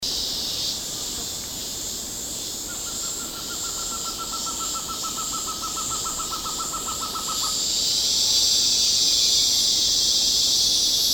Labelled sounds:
White-tailed Trogon (Trogon chionurus)
- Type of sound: song
- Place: Pichincha: Río Guaycuyacu, Ecuador
- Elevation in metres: 515
- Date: 2023-04-04 11:26